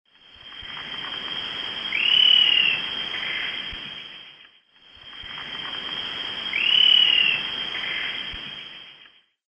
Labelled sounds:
Double-banded Pygmy Tyrant (Lophotriccus vitiosus)
- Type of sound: call
- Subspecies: affinis
- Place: Sucumbíos: 'La Selva Jungle Lodge', n bank Río Napo, Ecuador
- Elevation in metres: 220